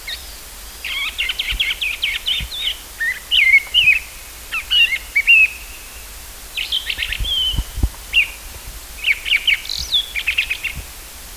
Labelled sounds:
Crissal Thrasher (Toxostoma crissale)
- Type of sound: song